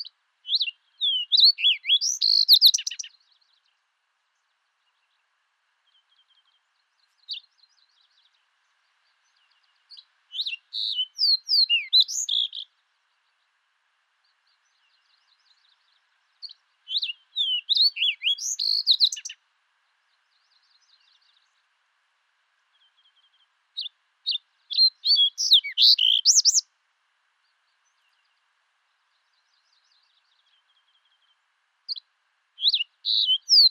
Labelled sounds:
Slate-colored Fox Sparrow (Passerella schistacea)